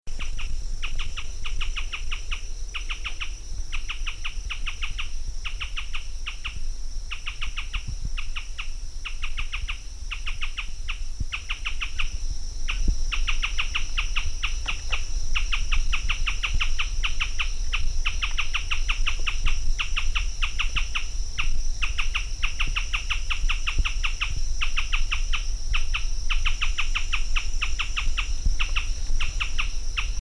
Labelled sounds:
White-crowned Tapaculo (Scytalopus atratus)
- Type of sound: song
- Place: Afluente, San Martin, Peru
- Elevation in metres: 1300
- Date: 2005-02-14 16:30